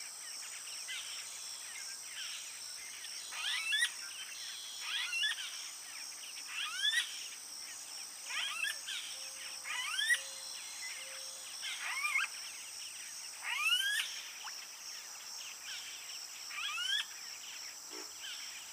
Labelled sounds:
Smooth-billed Ani (Crotophaga ani)
- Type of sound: call